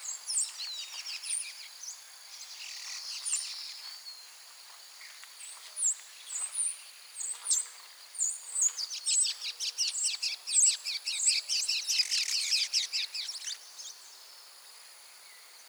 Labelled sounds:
Abert's Towhee (Melozone aberti)